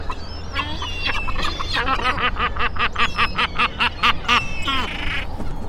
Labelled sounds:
Caspian Gull (Larus cachinnans)
- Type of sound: call
- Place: Hamburg, Hamburg, Germany
- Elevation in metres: 0
- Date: 2019-11-24 11:00